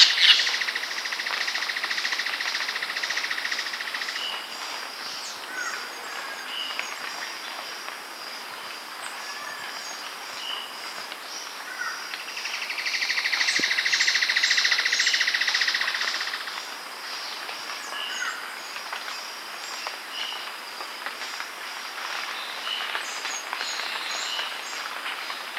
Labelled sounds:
Alagoas Foliage-gleaner (Philydor novaesi)